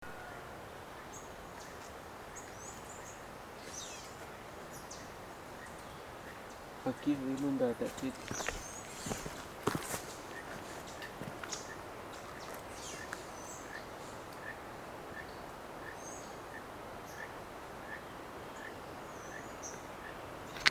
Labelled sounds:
Rufous-winged Tanager (Tangara lavinia)
- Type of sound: call, song
- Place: Montaña de Agalta, Sector El Murmullo-Las Delicias, Departamento de Olancho, Honduras
- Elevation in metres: 1600
- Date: 2018-02-25 08:00